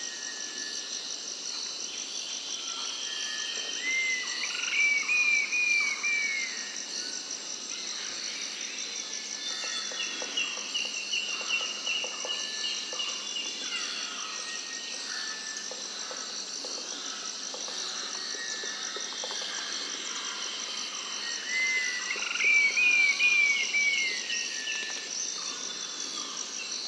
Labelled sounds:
Dusky-tailed Flatbill (Ramphotrigon fuscicauda)